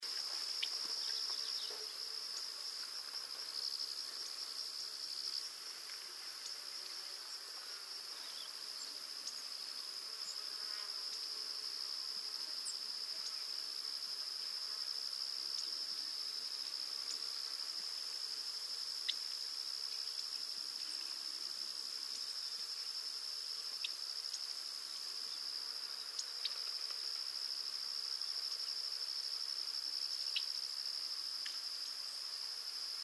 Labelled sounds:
Dickcissel (Spiza americana)
- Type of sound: call
- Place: San Simon Cienega, Cochise County, Arizona, United States
- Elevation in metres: 1100
- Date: 2016-09-21 08:51
- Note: about four chip calls from an exposed perch on top of a 3m mesquite; immature; rare migrant here; interval altered after first call; calls are at start, 0:19, 0:23, and 0:30